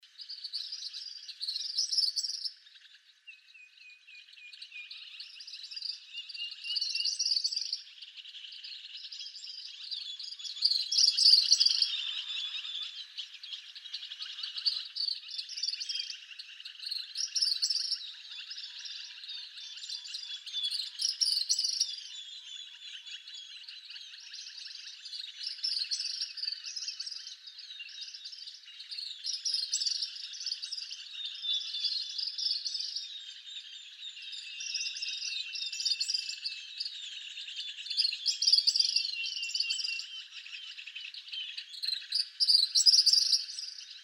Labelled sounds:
Tropical Kingbird (Tyrannus melancholicus)
- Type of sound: dawn song
- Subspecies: satrapa
- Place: Estero El Soldado, San Carlos, Guaymas, Sonora, Mexico
- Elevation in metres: 5
- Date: 2018-05-08 05:09